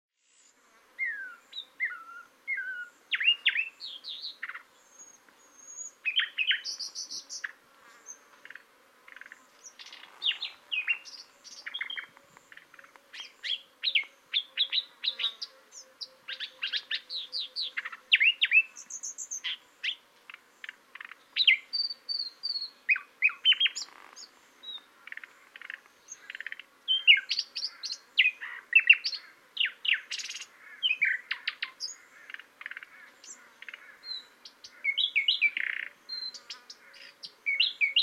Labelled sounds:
Thrush Nightingale (Luscinia luscinia)
- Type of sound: song
- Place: Sof Omar, Ethiopia
- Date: 2015-12-11 15:00
- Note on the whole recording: Based on almost continuous song, rather this species than Common Nightingale, although the latter is more likely here this time of the year